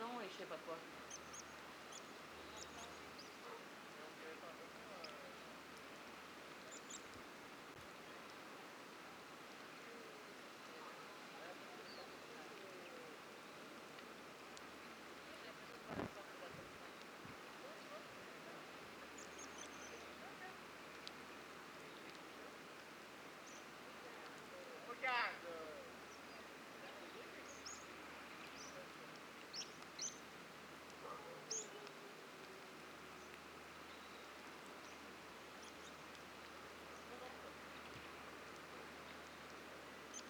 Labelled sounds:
European Rock Pipit (Anthus petrosus)